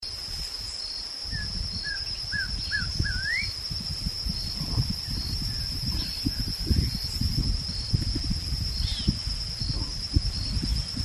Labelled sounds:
Watkins's Antpitta (Grallaria watkinsi)
- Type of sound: song
- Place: El Triunfo Alto, Chaguarpamba, Loja, Ecuador
- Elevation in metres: 1127
- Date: 2012-07-03 09:45